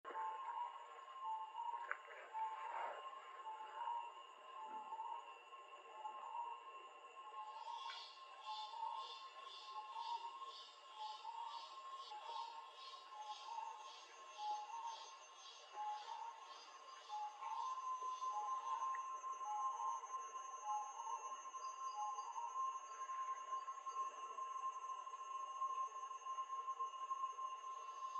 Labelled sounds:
Starred Wood Quail (Odontophorus stellatus)
- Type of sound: song
- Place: Sadiri Lodge, Bolivia
- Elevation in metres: 900
- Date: 2023-11-03 18:49